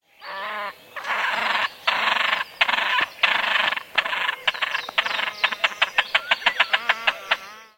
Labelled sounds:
Great Crested Grebe (Podiceps cristatus)
- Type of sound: song
- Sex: female, male
- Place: Joutsa, Central Finland, Finland
- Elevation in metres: 80
- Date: 2008-05-26 07:00